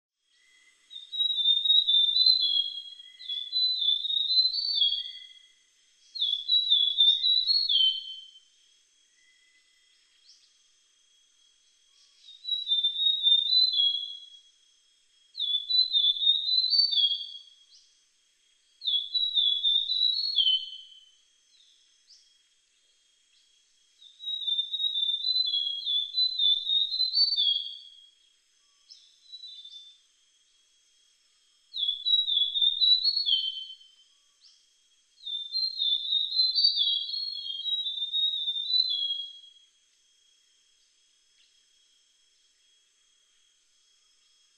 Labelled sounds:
Brown Fulvetta (Alcippe brunneicauda)